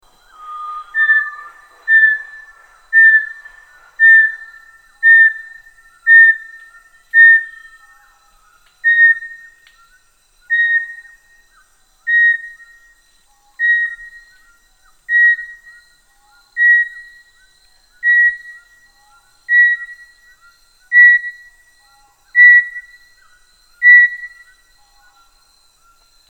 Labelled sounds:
Bartlett's Tinamou (Crypturellus bartletti)
- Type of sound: song
- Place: Explorer's Inn, Tambopata, Peru
- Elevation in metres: 150
- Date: 2011-04-09 17:30
- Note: natural vocalization; entire song in this cut, though this variation of the song lacking the widely spaced introductory notes as in XC75992